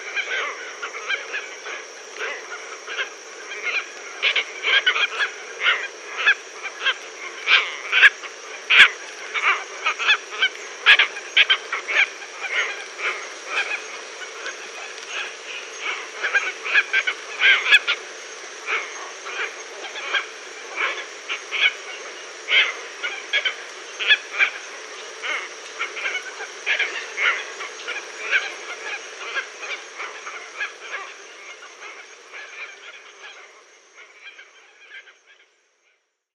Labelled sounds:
Red-tailed Tropicbird (Phaethon rubricauda)
- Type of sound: call